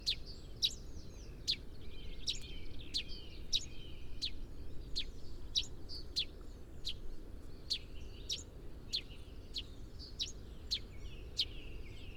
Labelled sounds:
Eurasian Tree Sparrow (Passer montanus)
- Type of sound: call
- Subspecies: montanus
- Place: Ryedale District, (near West Lutton), North Yorkshire, England, United Kingdom
- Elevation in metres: 100
- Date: 2019-04-08 07:32